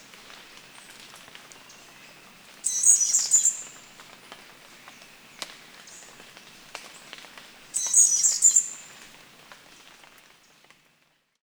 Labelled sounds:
Sooty Grassquit (Asemospiza fuliginosa)
- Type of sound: canto